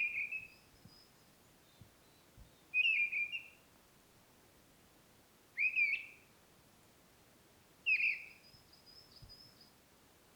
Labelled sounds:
Mistle Thrush (Turdus viscivorus)
- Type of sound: song